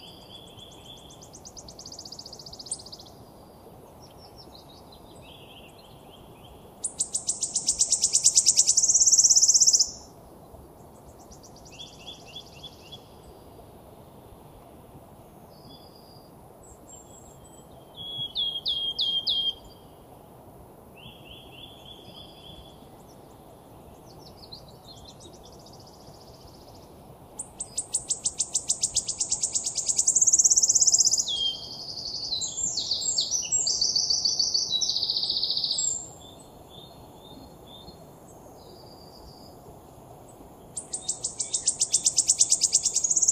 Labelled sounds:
Wood Warbler (Phylloscopus sibilatrix)
- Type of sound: song